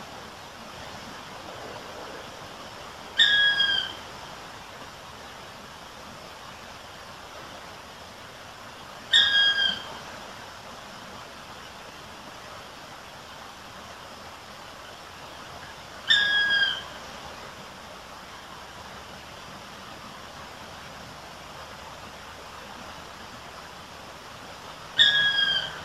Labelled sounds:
Black Woodpecker (Dryocopus martius)